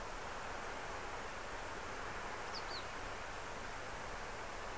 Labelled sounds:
Western Yellow Wagtail (Motacilla flava)
- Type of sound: nocturnal flight call
- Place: Kabeltromlebakken, Grenen, Skagen, Fredrikshavn Kommune, Denmark
- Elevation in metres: 5
- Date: 2021-08-24 02:22
- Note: Recorded during session with recording of nucturnal migration